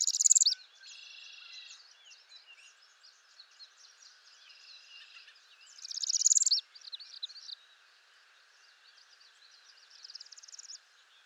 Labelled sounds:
Northern Parula (Setophaga americana)